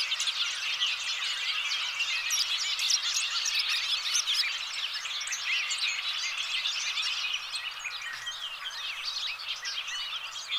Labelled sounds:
Bobolink (Dolichonyx oryzivorus)
- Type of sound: song